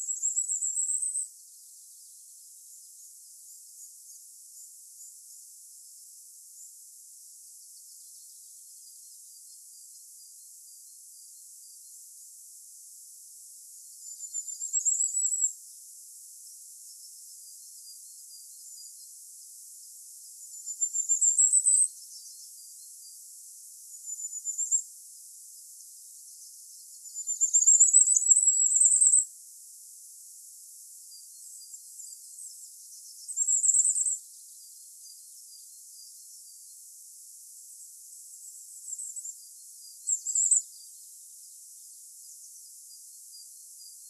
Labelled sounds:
Common Firecrest (Regulus ignicapilla)